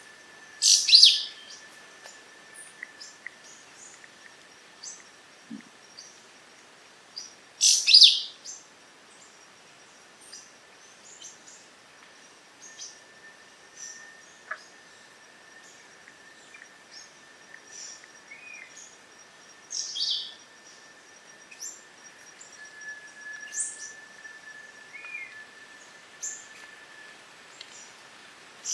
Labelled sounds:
Yellow-green Grosbeak (Caryothraustes canadensis)
- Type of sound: call, song
- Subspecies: brasiliensis
- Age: adult
- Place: ESEC de Murici, Murici-AL, Alagoas, Brazil
- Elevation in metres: 600
- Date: 2022-01-11 9:37